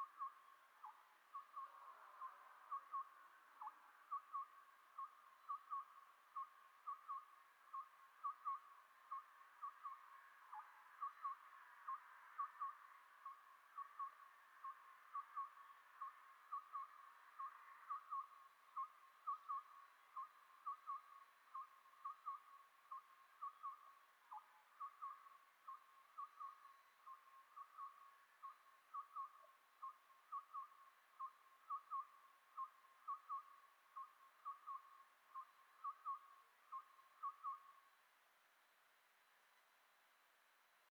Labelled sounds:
Oriental Scops Owl (Otus sunia)
- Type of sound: song